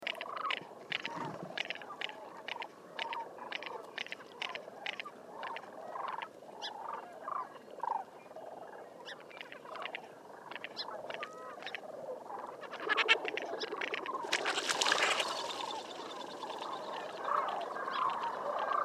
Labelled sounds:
Cinnamon Teal (Spatula cyanoptera)
- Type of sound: call, flight call
- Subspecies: septentrionalium
- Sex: male, uncertain
- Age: adult
- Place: Whitewater Draw WA, near McNeal, Cochise Co, Arizona, United States
- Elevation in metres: 1200
- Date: 2020-03-22 17:12
- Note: two males courting a female, clicking sounds as the male did head pumps, then calling as they took off